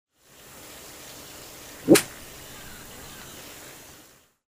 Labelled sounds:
Black Vulture (Coragyps atratus)
- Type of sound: call
- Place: Viera Wetlands, Florida, United States
- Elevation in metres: 10
- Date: 2019-01-01 10:03
- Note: bark, flock at carcass